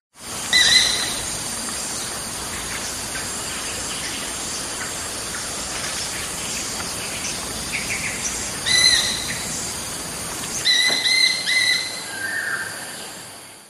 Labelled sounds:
Asian Koel (Eudynamys scolopaceus)
- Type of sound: call
- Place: KSNP; Kuala Selangor, Selangor, Malaysia
- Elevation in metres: 10
- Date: 2015-12-20 09:30